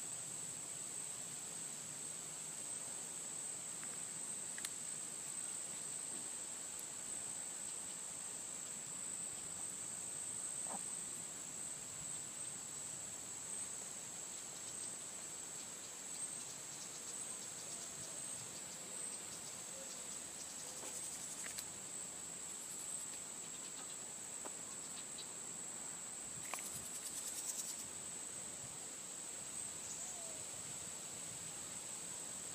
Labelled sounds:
House Wren (Troglodytes aedon)